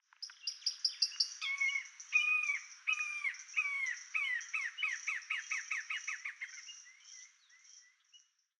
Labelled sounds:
Green Malkoha (Ceuthmochares australis)
- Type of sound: song
- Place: Mtubatuba (near Saint Lucia), uMkhanyakude District Municipality, KwaZulu-Natal, South Africa
- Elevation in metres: 10
- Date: 2022-12-11 08:27